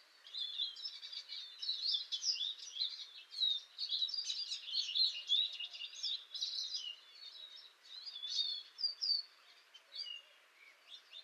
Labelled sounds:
Lesser Goldfinch (Spinus psaltria)
- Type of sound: song